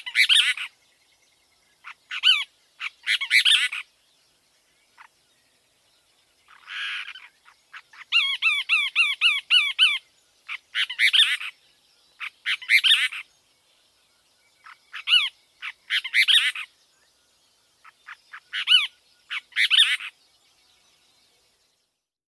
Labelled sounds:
Cassin's Kingbird (Tyrannus vociferans)
- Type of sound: dawn song